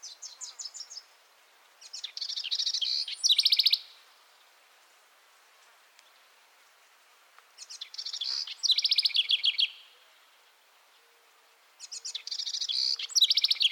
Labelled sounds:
House Wren (Troglodytes aedon)
- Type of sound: song